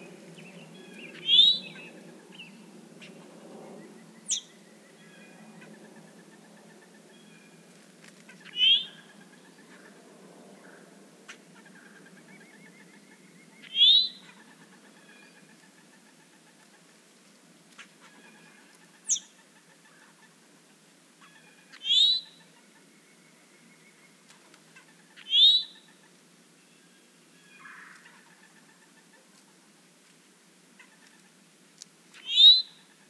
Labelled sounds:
Eastern Towhee (Pipilo erythrophthalmus)